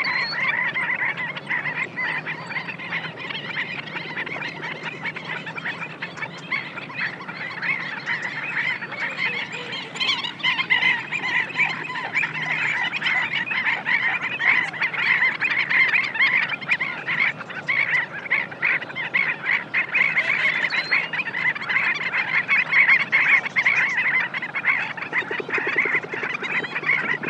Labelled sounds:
Black-necked Stilt (Himantopus mexicanus)
- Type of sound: call